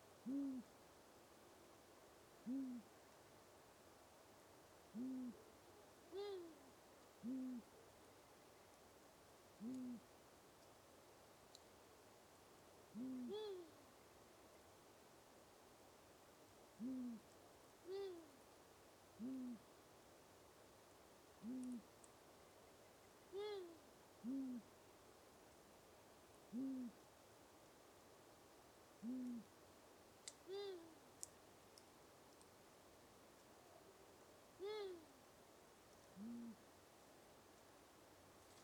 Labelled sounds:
Long-eared Owl (Asio otus)
- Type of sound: call